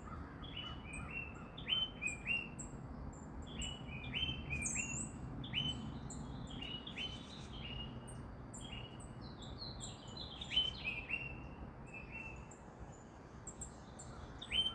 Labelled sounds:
Tufted Titmouse (Baeolophus bicolor)